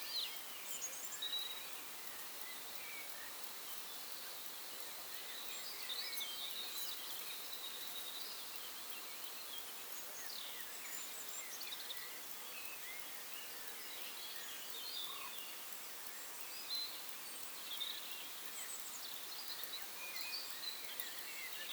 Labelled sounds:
Savi's Warbler (Locustella luscinioides)